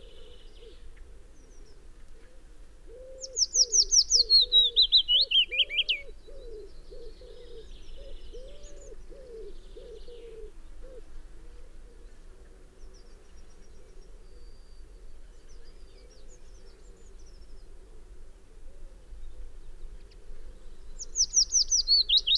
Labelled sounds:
Willow Warbler (Phylloscopus trochilus)
- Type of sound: song